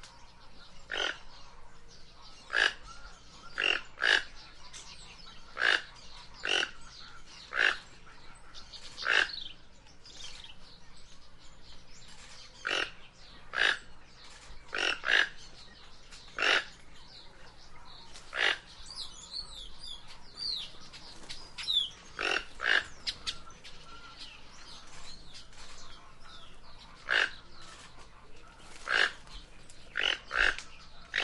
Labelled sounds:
Toco Toucan (Ramphastos toco)
- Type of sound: song